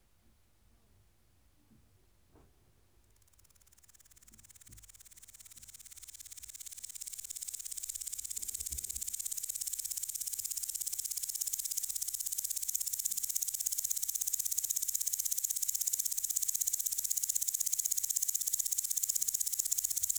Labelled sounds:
Common Green Grasshopper (Omocestus viridulus)
- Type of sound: courtship song